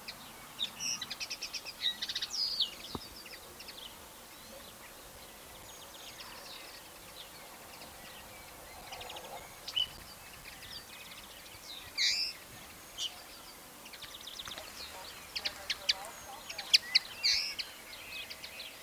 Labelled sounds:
Common Linnet (Linaria cannabina)